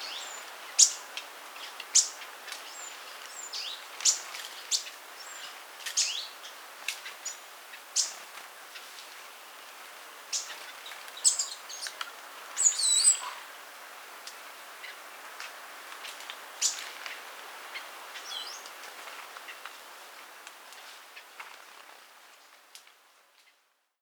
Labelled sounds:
Mrs. Gould's Sunbird (Aethopyga gouldiae)